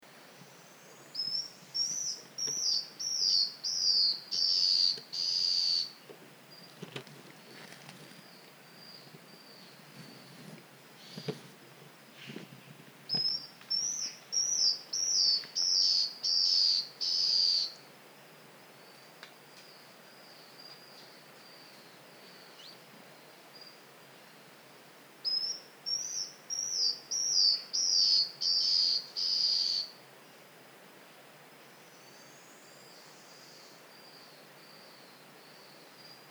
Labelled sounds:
Scaled Antbird (Drymophila squamata)
- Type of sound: call, song
- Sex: female, male
- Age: adult
- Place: Reserva Ecológica dos Petroleiros, Tinguá, Nova Iguaçu, RJ, Brazil
- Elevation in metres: 150
- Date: 2016-06-09 10:30
- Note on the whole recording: The male was singing while female just call